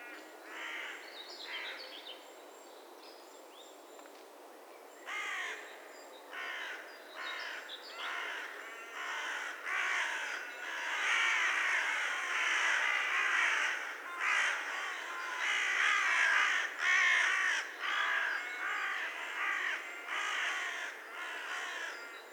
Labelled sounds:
Hooded Crow (Corvus cornix)